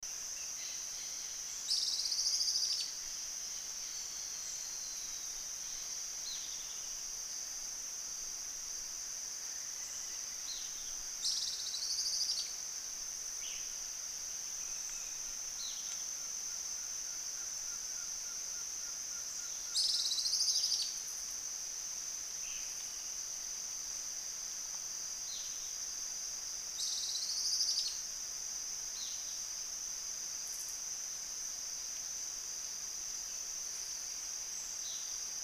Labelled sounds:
Southern Bristle Tyrant (Pogonotriccus eximius)
- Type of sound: song
- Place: Barra do Monte Alegre, Chapecó, Santa Catarina, Brazil
- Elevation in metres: 395
- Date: 2010-01-30